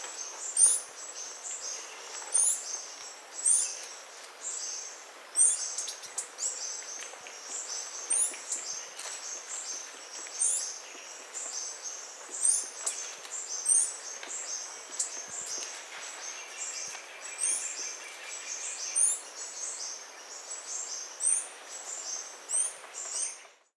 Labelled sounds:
Black-fronted Brushfinch (Atlapetes nigrifrons)
- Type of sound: call
- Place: Manaure Balcón Del César, César, Colombia
- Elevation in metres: 1700
- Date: 2018-12-09 08:30